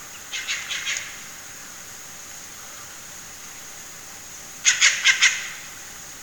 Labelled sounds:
Solomons Cockatoo (Cacatua ducorpsii)
- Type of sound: call
- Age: adult
- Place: Mt. Balbi, Autonomous Region of Bougainville, Papua New Guinea
- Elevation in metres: 2433
- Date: 2022-11-06 07:27